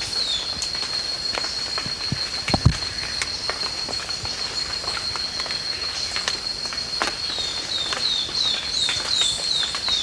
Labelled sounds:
Plain-winged Antwren (Myrmotherula behni)